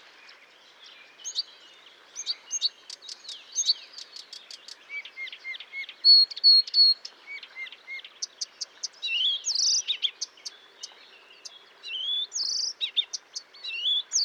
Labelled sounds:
Blyth's Reed Warbler (Acrocephalus dumetorum)
- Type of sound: song